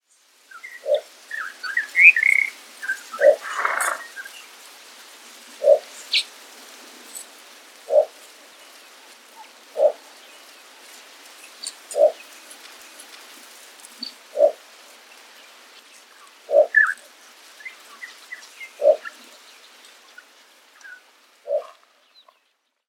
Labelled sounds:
Little Bittern (Ixobrychus minutus)
- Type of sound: Hippopotamus, call
- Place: Emthanjeni Local Municipality, Bo-Karoo, Northern Cape, South Africa
- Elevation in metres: 1300
- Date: 2020-10-16 15:30
- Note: Calling from thick reeds along river